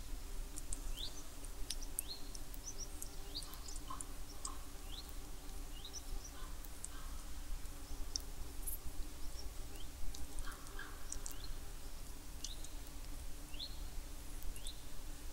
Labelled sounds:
Northern Raven (Corvus corax)
- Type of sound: call